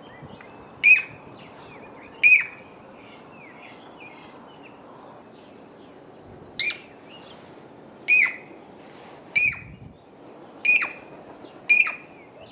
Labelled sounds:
Jacobin Cuckoo (Clamator jacobinus)
- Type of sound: call